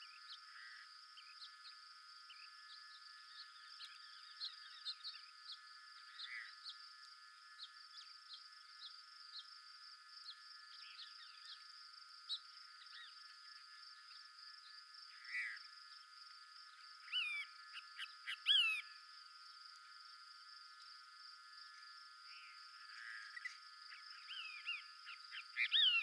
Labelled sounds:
Cassin's Kingbird (Tyrannus vociferans)
- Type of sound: song